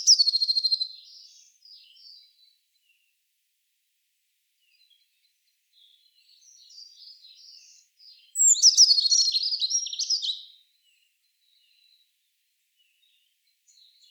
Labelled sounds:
Eurasian Blue Tit (Cyanistes caeruleus)
- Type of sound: song